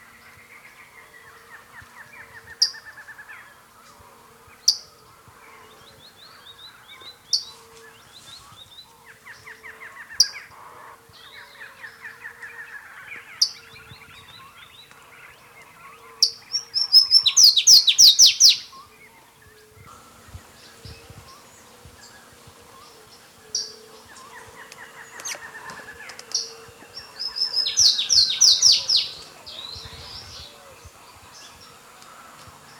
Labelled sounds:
Flavescent Warbler (Myiothlypis flaveola)